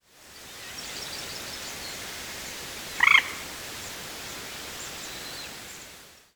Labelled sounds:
Common Moorhen (Gallinula chloropus)
- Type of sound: call, prrrr call
- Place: Marjal dels Moros (Sagunt), Valencia, Comunidad Valenciana, Spain
- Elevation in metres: 0
- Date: 2020-06-30 11:08